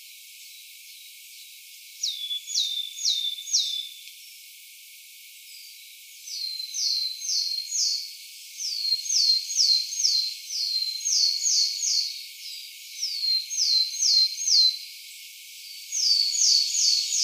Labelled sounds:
Willow Tit (Poecile montanus)